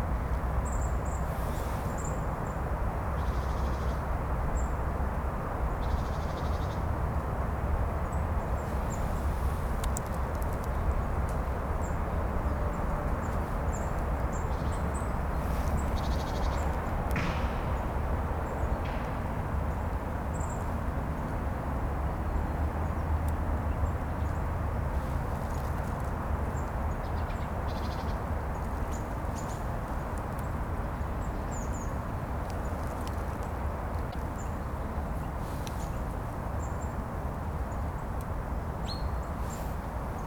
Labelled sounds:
Eurasian Nuthatch (Sitta europaea)
- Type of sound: call